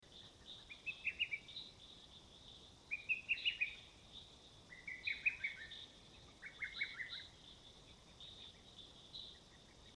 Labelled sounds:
Lesser Cuckoo (Cuculus poliocephalus)
- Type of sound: call
- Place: 20th Mile, Pedong, West Bengal, India
- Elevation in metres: 1700
- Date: 2016-06-01 05:30